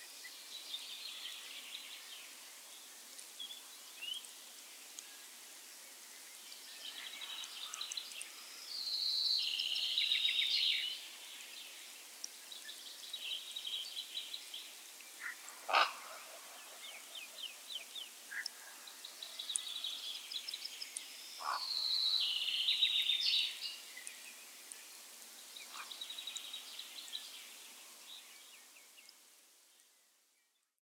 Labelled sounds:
Northern Raven (Corvus corax)
- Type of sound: call